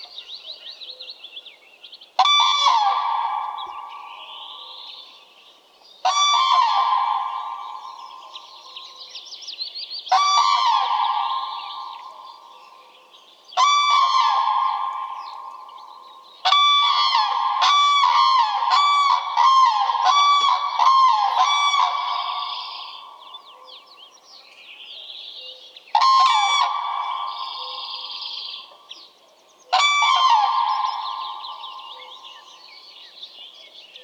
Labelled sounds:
Common Crane (Grus grus)